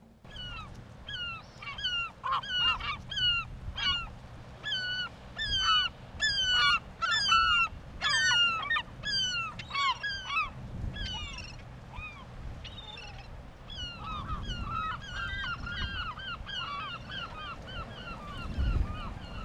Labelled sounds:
European Herring Gull (Larus argentatus)
- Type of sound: flight call
- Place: Carolles, Manche, Normandie, France
- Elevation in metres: 40
- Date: 2021-08-05 12:00